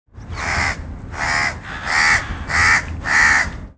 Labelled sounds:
House Crow (Corvus splendens)
- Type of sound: call
- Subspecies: splendens
- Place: Sewri Mudflats, Mumbai, Maharashtra, India
- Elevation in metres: 0
- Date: 2013-01-05 09:30